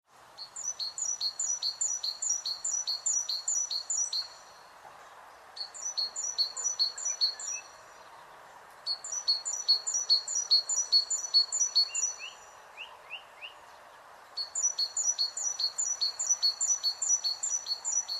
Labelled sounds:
Great Tit (Parus major)
- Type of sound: song
- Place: Sete Fontes, São Victor (near Braga) Braga, Portugal
- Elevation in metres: 220
- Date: 2019-05-16 11:21